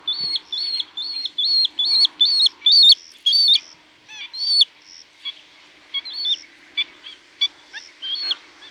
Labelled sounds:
Gull-billed Tern (Gelochelidon nilotica)
- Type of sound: begging call
- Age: juvenile
- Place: Saint-Laurent-d'Aigouze, Gard, Occitanie, France
- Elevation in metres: 0
- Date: 2017-08-05 07:00